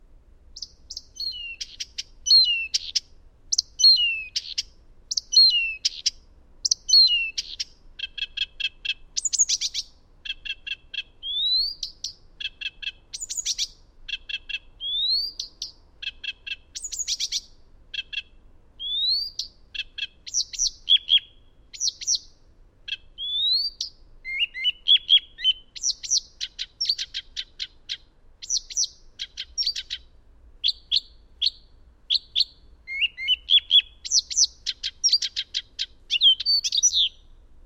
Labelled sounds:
Blyth's Reed Warbler (Acrocephalus dumetorum)
- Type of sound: song
- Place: Huskvarna, Jönköping, Jönköpings län, Sweden
- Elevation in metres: 110
- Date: 2017-06-11 00:30